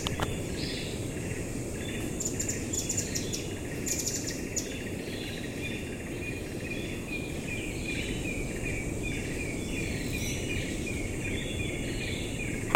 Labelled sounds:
Velvet-fronted Nuthatch (Sitta frontalis)
- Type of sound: call
- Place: Alas Purwo, Indonesia
- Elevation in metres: 5
- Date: 2016-09-05 07:30